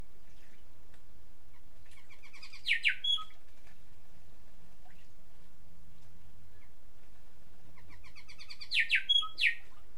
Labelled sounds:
New Zealand Bellbird (Anthornis melanura)
- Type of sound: call
- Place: Otaki, Marlborough District, Marlborough, New Zealand
- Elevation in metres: 0
- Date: 2015-10-20 18:00
- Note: A short record of a New Zealand Bellbird doing his most common call